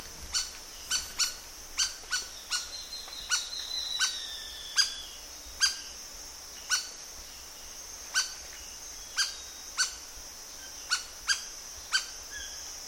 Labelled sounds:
White-eared Myza (Myza sarasinorum)
- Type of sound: call
- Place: Lore Lindu National Park, Sulawesi, Indonesia
- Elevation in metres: 1900
- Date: 2014-09-09 10:30